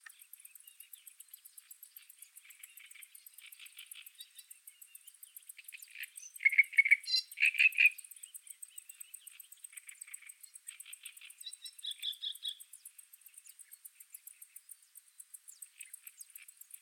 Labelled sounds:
Great Reed Warbler (Acrocephalus arundinaceus)
- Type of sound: song
- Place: Arta, Epirus, Ipiros Ditiki Makedonia, Greece
- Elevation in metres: 10
- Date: 2016-06-15 10:59